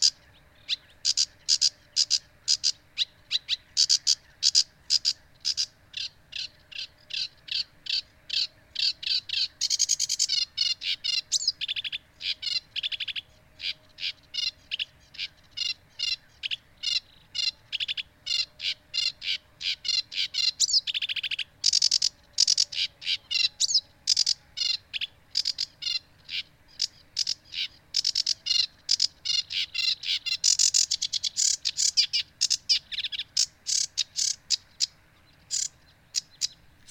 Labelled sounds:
Sedge Warbler (Acrocephalus schoenobaenus)
- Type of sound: song